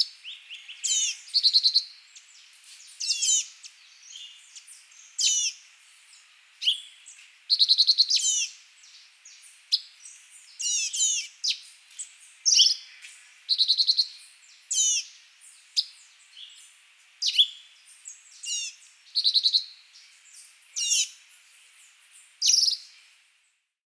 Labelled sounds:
Thick-billed Euphonia (Euphonia laniirostris)
- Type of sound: song